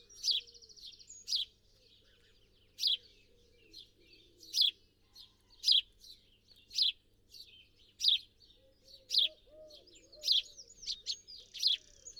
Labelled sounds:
House Sparrow (Passer domesticus)
- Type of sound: call